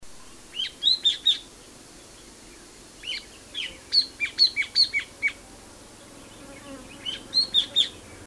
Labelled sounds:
Square-tailed Bulbul (Hypsipetes ganeesa)
- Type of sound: call
- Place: Mahabaleshwar, Satara, Maharashtra, India
- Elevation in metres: 1300
- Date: 2014-05-11 10:30